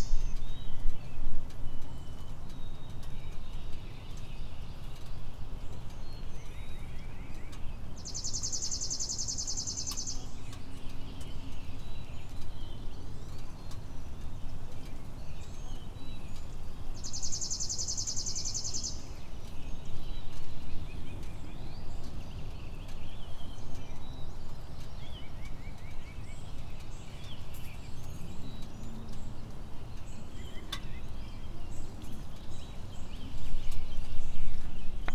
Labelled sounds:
Chipping Sparrow (Spizella passerina)
- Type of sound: song